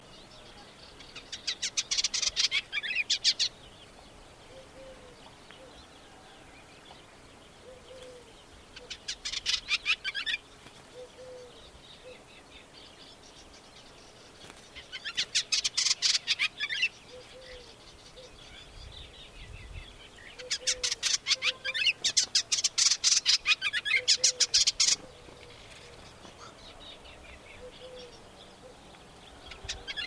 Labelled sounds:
Eastern Olivaceous Warbler (Iduna pallida)
- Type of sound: song
- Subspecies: reiseri
- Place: Province de Ouarzazate, Drâa-Tafilalet, Morocco
- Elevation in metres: 1100
- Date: 2017-04-08 08:00